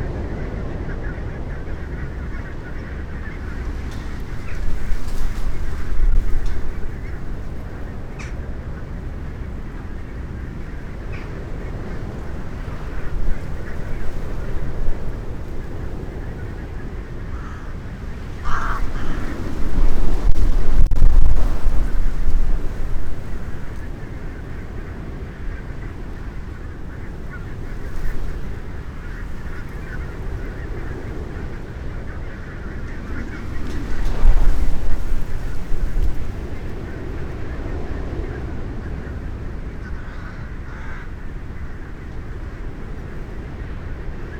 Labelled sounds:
Barnacle Goose (Branta leucopsis)